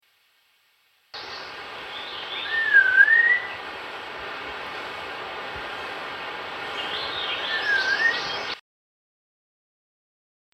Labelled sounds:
Red-tailed Laughingthrush (Trochalopteron milnei)
- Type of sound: song
- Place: Lo Qui Ho, Vietnam